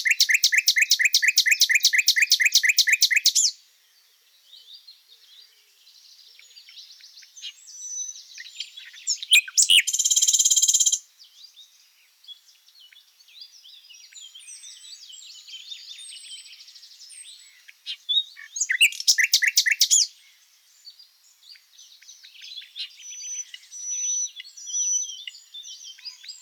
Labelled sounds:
Common Nightingale (Luscinia megarhynchos)
- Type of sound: song